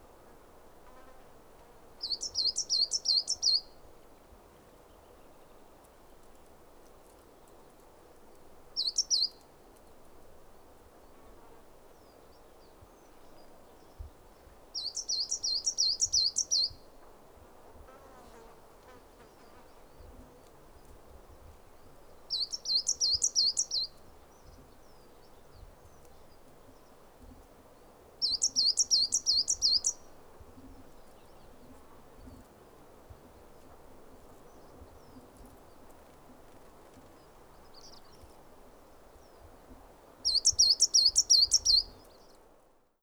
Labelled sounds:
Coal Tit (Periparus ater)
- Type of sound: song